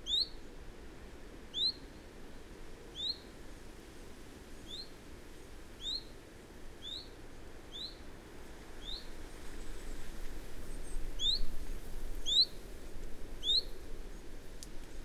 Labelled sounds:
Common Chiffchaff (Phylloscopus collybita)
- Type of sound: call